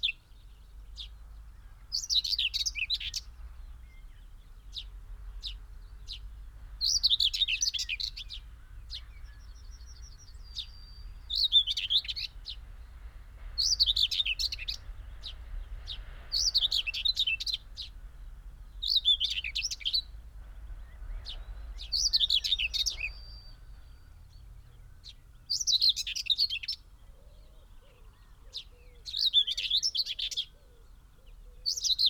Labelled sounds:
Common Whitethroat (Curruca communis)
- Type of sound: song